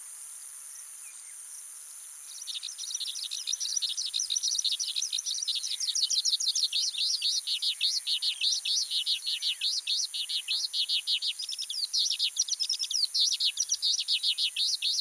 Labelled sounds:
Oriental Skylark (Alauda gulgula)
- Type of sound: song